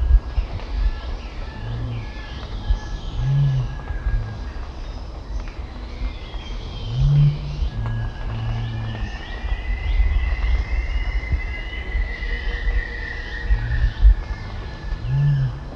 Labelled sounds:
Razor-billed Curassow (Mitu tuberosum)
- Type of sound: song